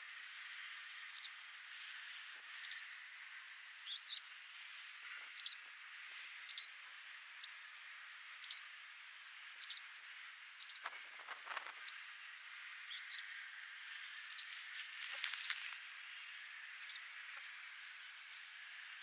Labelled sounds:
Western Yellow Wagtail (Motacilla flava)
- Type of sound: call